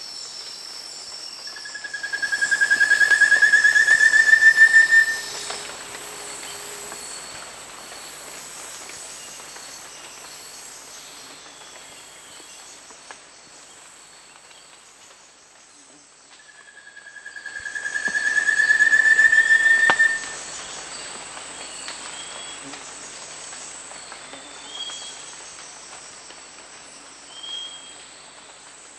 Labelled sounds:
Black-headed Antthrush (Formicarius nigricapillus)
- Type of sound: song
- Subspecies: destructus
- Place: Playa de Oro, Esmeraldas Province, Ecuador
- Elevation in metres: 160
- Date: 2001-04-10 00:00